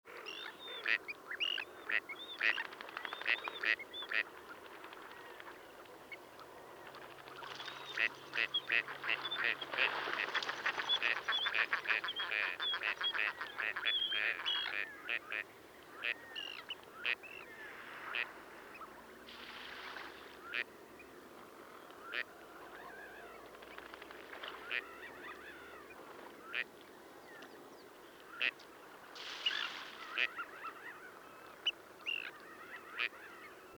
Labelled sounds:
Gadwall (Mareca strepera)
- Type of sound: Song
- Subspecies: strepera
- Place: Mývatn, Iceland
- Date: 2011-05-31 15:21